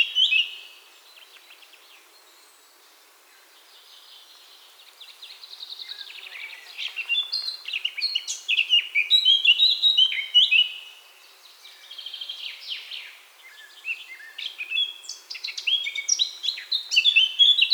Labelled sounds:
Eurasian Blackcap (Sylvia atricapilla)
- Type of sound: song